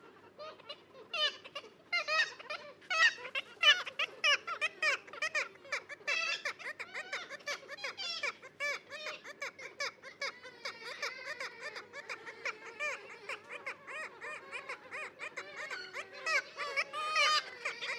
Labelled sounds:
Black-legged Kittiwake (Rissa tridactyla)
- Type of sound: call
- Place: Stø, Øksnes, Nordland, Norway
- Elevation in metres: 10
- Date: 2006-06-14 12:30